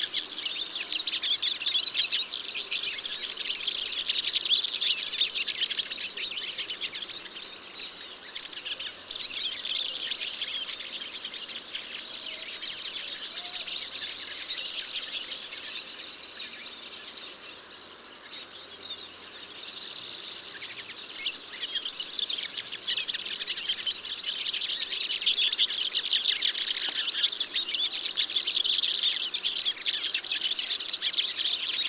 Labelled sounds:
Black-chinned Siskin (Spinus barbatus)
- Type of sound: song